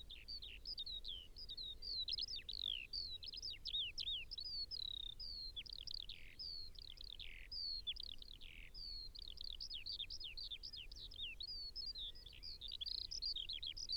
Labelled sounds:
Eurasian Skylark (Alauda arvensis)
- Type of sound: song